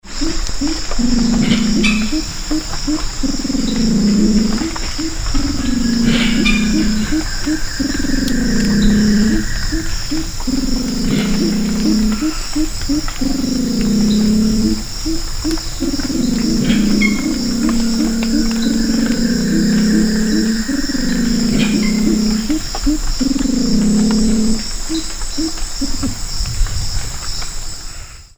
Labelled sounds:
Pale-winged Trumpeter (Psophia leucoptera)
- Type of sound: call, song
- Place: Pantiacolla Lodge, Manu, Madre de Dios, Peru
- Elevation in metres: 450
- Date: 2009-08-30 16:40
- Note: Flock of 6 after playback